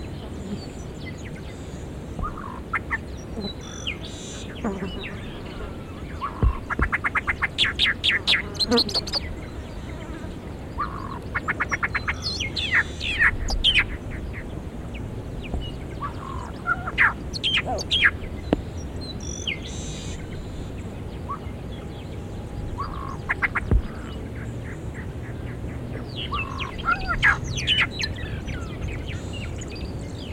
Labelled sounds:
Long-tailed Mockingbird (Mimus longicaudatus)
- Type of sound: song